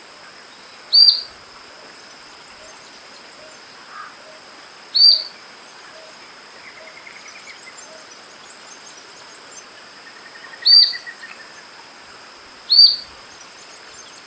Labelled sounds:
Yellow-olive Flatbill (Tolmomyias sulphurescens)
- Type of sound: song
- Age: adult
- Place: Chapadão do Céu, Chapadão do Céu, Goiás, Brazil
- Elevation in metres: 850
- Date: 2019-11-15 8:48